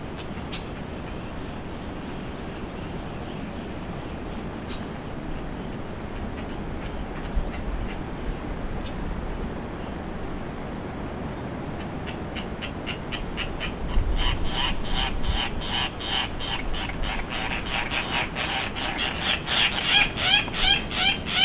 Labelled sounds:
White Tern (Gygis alba)
- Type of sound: call